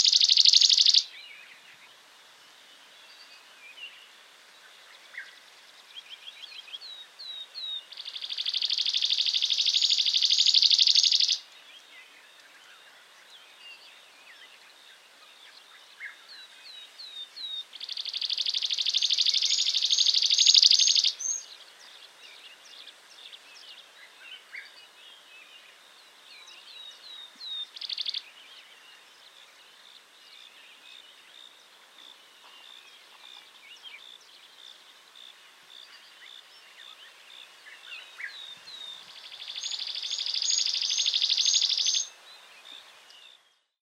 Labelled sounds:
Cinnamon Bracken Warbler (Bradypterus cinnamomeus)
- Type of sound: song